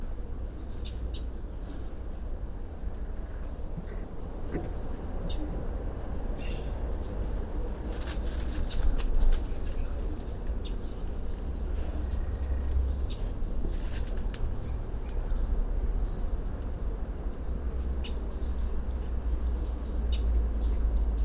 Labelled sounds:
Wilson's Warbler (Cardellina pusilla)
- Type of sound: call
- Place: Mx, Distrito Federal, Lomas de Bezares, Calle Colina, Mexico
- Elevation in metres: 2400
- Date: 2015-11-11 09:00